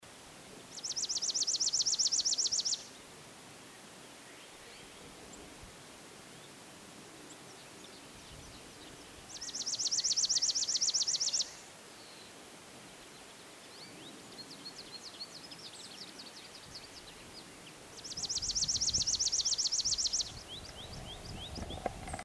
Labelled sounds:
Chipping Sparrow (Spizella passerina)
- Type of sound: song
- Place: Draper Twin Lake Park, Oakland County, Michigan, United States
- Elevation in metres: 280
- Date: 2016-04-27 08:30